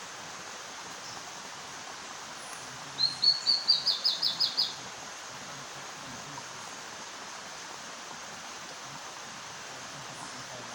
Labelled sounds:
Dull-mantled Antbird (Sipia laemosticta)
- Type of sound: song
- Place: Road between El Valle and Altos del Maria, Panama
- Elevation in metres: 750
- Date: 2020-11-08 08:02
- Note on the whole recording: Creek noise in background. Same birds as in XC604138